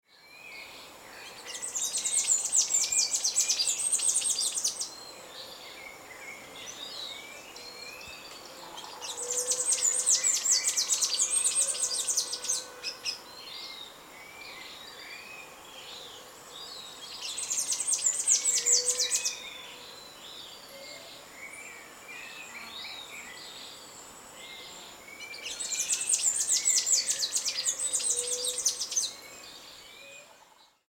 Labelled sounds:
Palm Tanager (Thraupis palmarum)
- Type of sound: song
- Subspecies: melanoptera
- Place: Awala-Yalimapo, digue, French Guiana
- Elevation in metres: 2
- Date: 2008-11-29